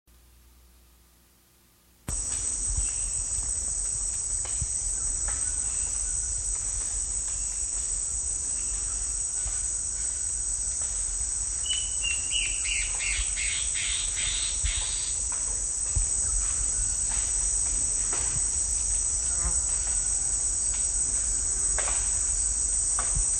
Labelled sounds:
Peruvian Warbling Antbird (Hypocnemis peruviana)
- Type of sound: song
- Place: Peru Manu Wildlife Centre, Madre de Dios, Peru
- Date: 2000-07-31 16:43